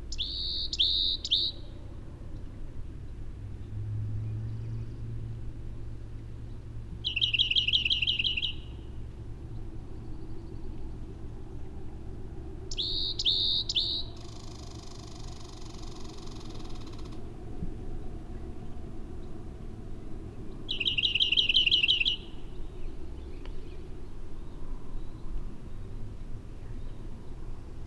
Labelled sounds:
Rock Wren (Salpinctes obsoletus)
- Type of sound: song